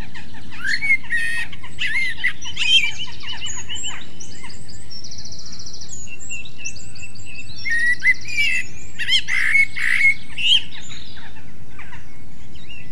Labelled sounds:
Common Blackbird (Turdus merula)
- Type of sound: song